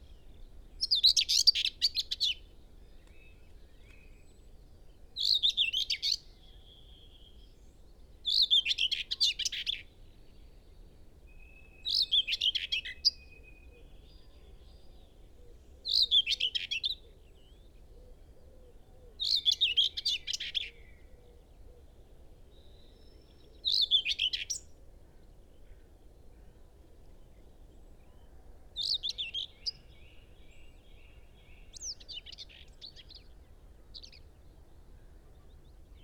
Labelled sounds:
Common Whitethroat (Curruca communis)
- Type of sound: song
- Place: Ryedale District (near Weaverthorpe), North Yorkshire, England, United Kingdom
- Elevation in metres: 110
- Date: 2015-05-07 06:25